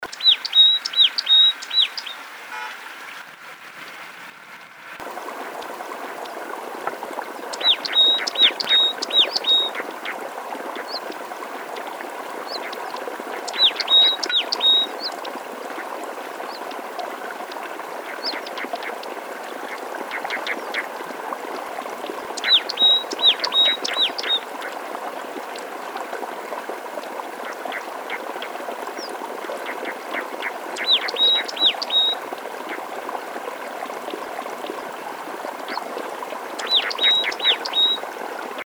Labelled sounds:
White-browed Tit (Poecile superciliosus)
- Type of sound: song
- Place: SW of Hong Yuan, Sichuan, China
- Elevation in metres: 3500
- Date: 2014-06-08 13:13
- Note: Response to playback, stunted high-altitude vegetation